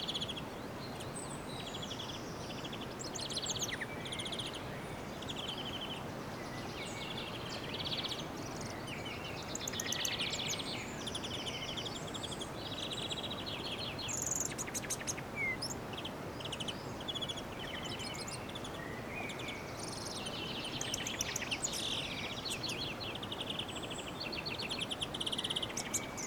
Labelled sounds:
European Greenfinch (Chloris chloris)